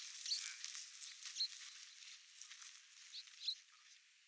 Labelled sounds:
Pallas's Reed Bunting (Emberiza pallasi)
- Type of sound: flight call
- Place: Altanteel, Zereg, Khovd, Mongolia
- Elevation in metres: 1100
- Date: 2022-09-02 09:30